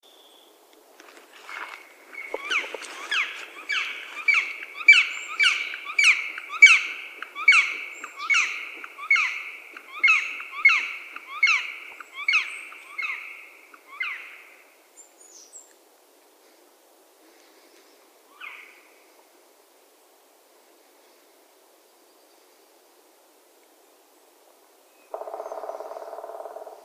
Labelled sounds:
Black Woodpecker (Dryocopus martius)
- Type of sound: call
- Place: Augsburg, Siebentischwald, (NoBa), Germany
- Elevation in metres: 500
- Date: 2014-01-22 10:30
- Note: in mixed forest - This Black Woodpecker just arrived to it's partner....and made this call in flight. >> it is "jackdaw call of Dryocopus martius". ----- it follow these 'calls perched': XC165241, XC165242